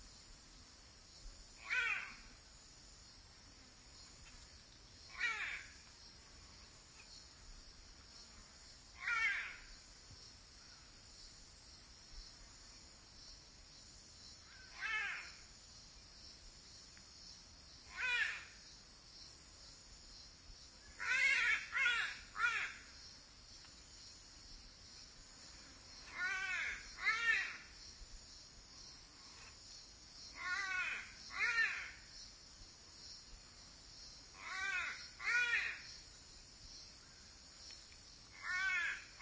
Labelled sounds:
Flores Crow (Corvus florensis)
- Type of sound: call